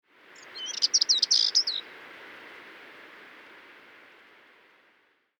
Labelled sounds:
Marmora's Warbler (Curruca sarda)
- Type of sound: song
- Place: Georges de la Restonica, Corsica, France
- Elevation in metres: 850
- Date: 2018-04-12 09:02